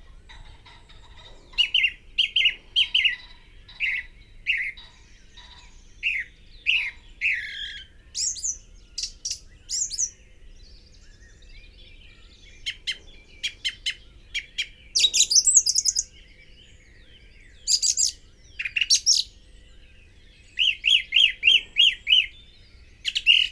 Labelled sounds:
Song Thrush (Turdus philomelos)
- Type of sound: song